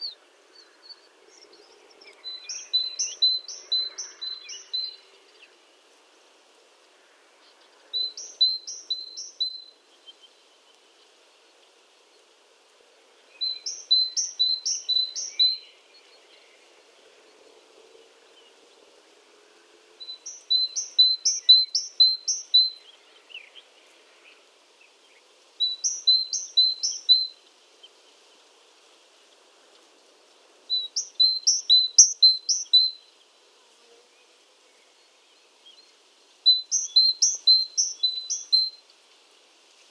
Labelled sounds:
Great Tit (Parus major)
- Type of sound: song